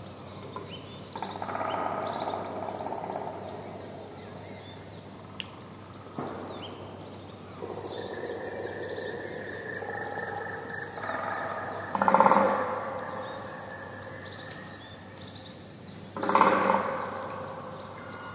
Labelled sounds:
Black Woodpecker (Dryocopus martius)
- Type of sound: drumming